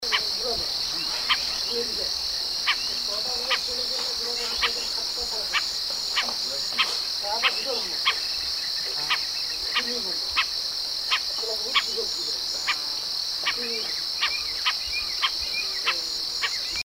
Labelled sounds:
Chinese Rubythroat (Calliope tschebaiewi)
- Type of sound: call
- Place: Kaziranga National Park (watch tower), Golaghat, Assam, India
- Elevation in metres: 70
- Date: 2012-11-23 16:00
- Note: Bird calling from tall grass next to the tower, possibly same bird as XC117076 but later in the day after we'd gone and come back, this was from the same area just before dusk. Responding to playback of XC117080